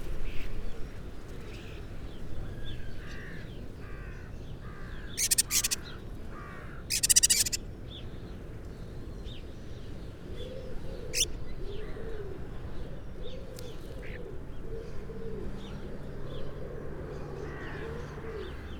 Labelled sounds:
Common Starling (Sturnus vulgaris)